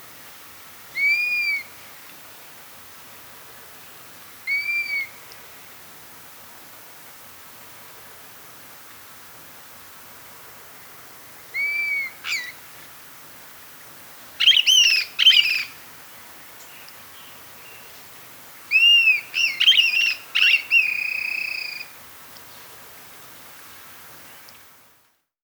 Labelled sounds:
Dusky-capped Flycatcher (Myiarchus tuberculifer)
- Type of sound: call